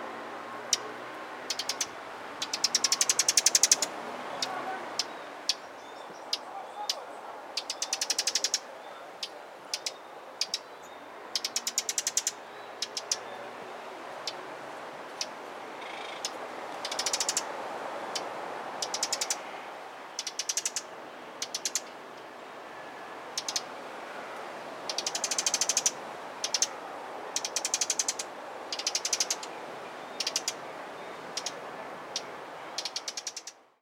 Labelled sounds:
Seychelles Fody (Foudia sechellarum)
- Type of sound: call